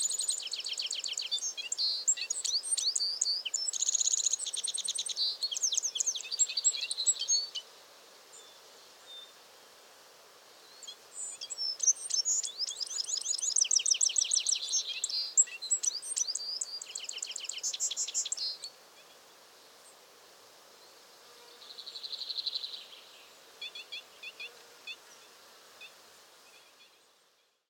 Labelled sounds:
Corsican Finch (Carduelis corsicana)
- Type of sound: song